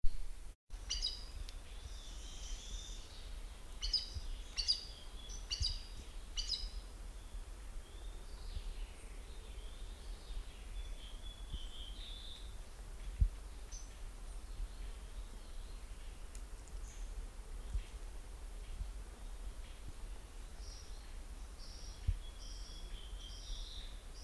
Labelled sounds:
Pale-mandibled Aracari (Pteroglossus erythropygius)
- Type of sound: call
- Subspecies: erythropygius
- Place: Pozo del Pato-Parque Nacional Cerros de Amotape-Tumbes, Peru
- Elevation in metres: 730